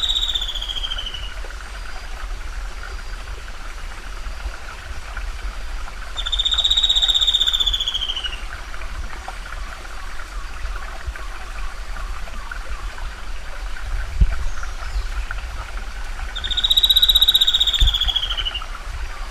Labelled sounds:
Spot-winged Antbird (Myrmelastes leucostigma)
- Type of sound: song